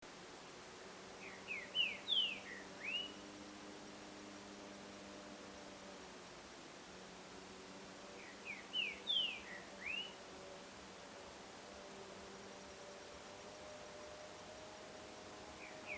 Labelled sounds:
Green-winged Saltator (Saltator similis)
- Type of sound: song
- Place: Capanema, Parana, Brazil
- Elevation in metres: 360
- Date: 2014-05-10 15:00